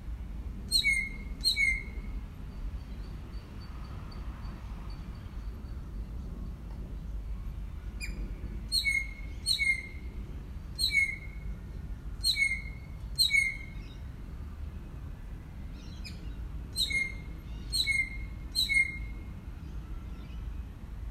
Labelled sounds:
Australasian Figbird (Sphecotheres vieilloti)
- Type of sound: call